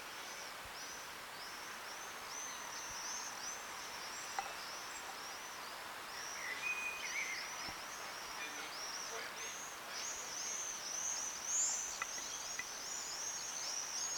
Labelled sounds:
Common Swift (Apus apus)